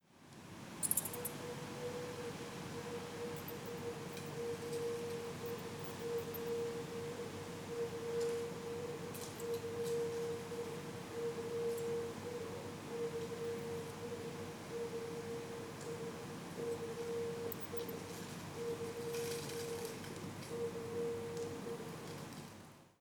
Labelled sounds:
Eurasian Collared Dove (Streptopelia decaocto)
- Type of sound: song
- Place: Cordes-sur-Ciel, Tarn, Occitanie, France
- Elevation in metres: 280
- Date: 2020-05-08 01:55
- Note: Singing in the middle of the night